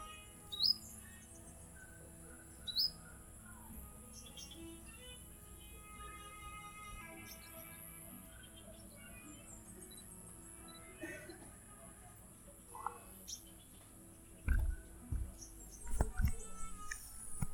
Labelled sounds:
Brown-throated Sunbird (Anthreptes malacensis)
- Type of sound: call
- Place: Sepilok Forest Edge Resort, Sepilok, Sabah, Borneo, Malaysia
- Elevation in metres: 30
- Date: 2018-10-25 16:00